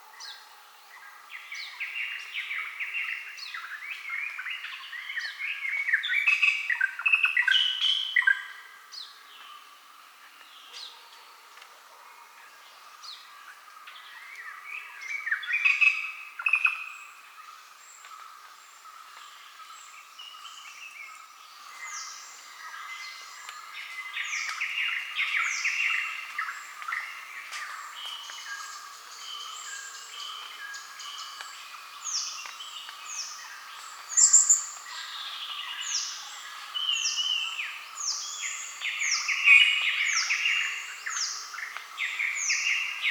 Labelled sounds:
Greater Racket-tailed Drongo (Dicrurus paradiseus)
- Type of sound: song